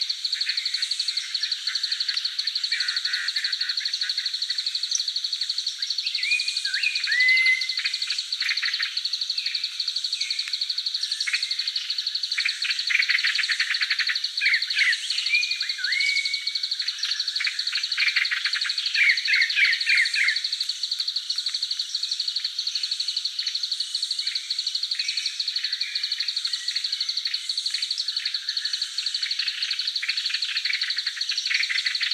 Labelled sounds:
Tanzanian Illadopsis (Illadopsis distans)